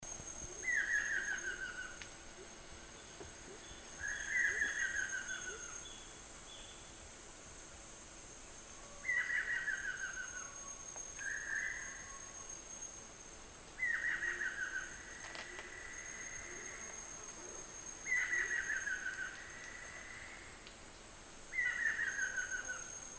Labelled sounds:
Little Paradise Kingfisher (Tanysiptera hydrocharis)
- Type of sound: song
- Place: nr Kwatu Lodge, Elevala River, Papua New Guinea
- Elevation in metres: 150
- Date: 2009-07-15 09:00